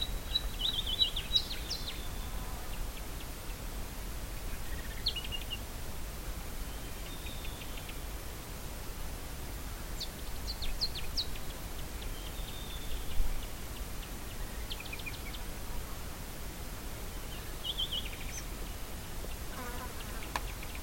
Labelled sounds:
Layard's Warbler (Curruca layardi)
- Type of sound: call
- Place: Graaff-Reinet, Western District, Eastern Cape, South Africa
- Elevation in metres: 1000
- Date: 2017-03-07 20:00